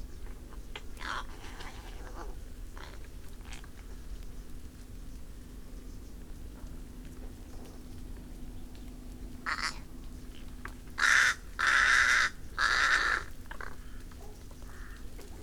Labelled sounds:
Rook (Corvus frugilegus)
- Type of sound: call